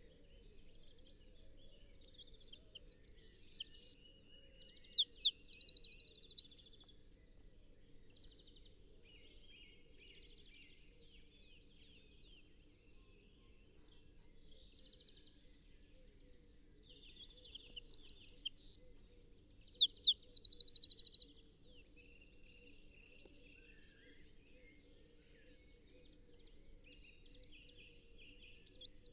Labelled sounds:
Eurasian Wren (Troglodytes troglodytes)
- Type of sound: song